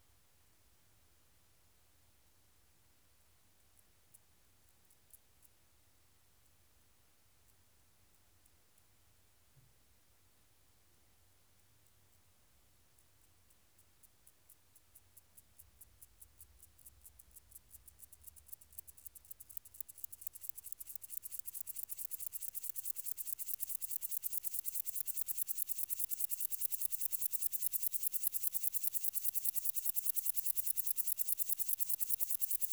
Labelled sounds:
Chorthippus apricarius
- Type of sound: courtship song